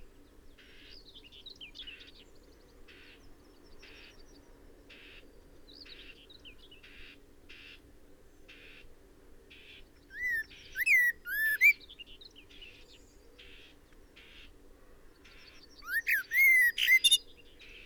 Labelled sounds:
Common Blackbird (Turdus merula)